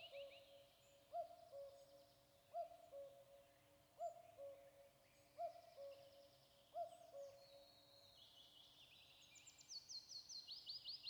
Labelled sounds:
Common Cuckoo (Cuculus canorus)
- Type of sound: song